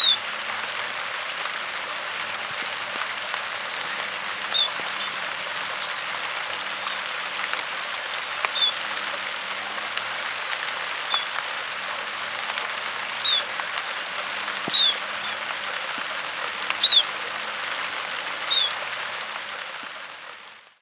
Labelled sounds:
Scaly-breasted Munia (Lonchura punctulata)
- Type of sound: song